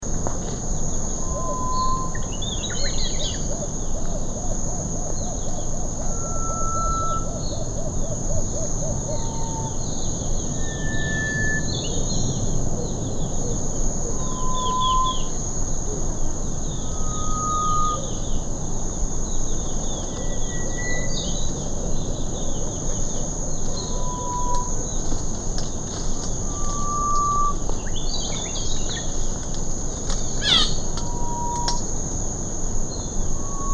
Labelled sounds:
Palau Bush Warbler (Horornis annae)
- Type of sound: song
- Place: Ngarmeduu Bay Conservation Area, Koror, Palau
- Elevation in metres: 10
- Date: 1993-07-14 07:40